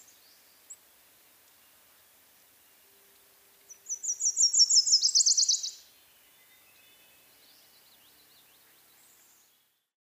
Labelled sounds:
Nashville Warbler (Leiothlypis ruficapilla)
- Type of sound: song